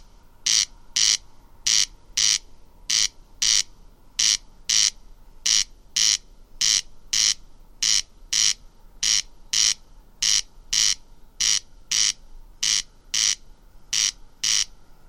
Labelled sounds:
Corn Crake (Crex crex)
- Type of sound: song